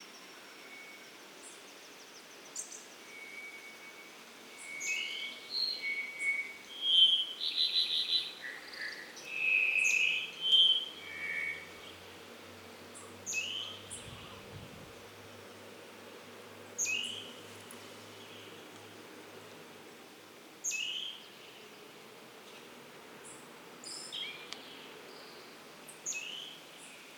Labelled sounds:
Cuban Solitaire (Myadestes elisabeth)
- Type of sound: song
- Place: Viñales, Viñales, Pinar del Río, Cuba
- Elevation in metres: 170
- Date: 2009-04-29 12:00